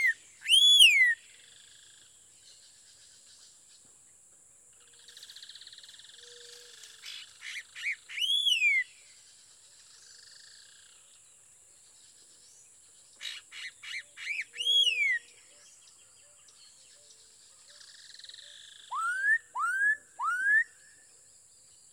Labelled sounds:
Black-capped Donacobius (Donacobius atricapilla)